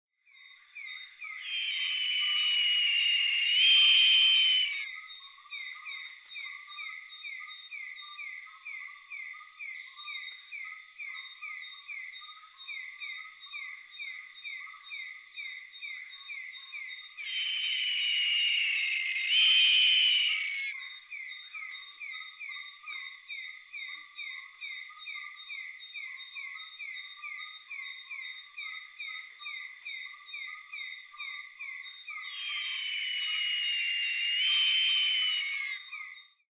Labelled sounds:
Oriental Bay Owl (Phodilus badius)
- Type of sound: call
- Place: Lower Kinabatangan River, Sabah, Borneo, Malaysia
- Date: 2017-02-13 19:30
- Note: Screech call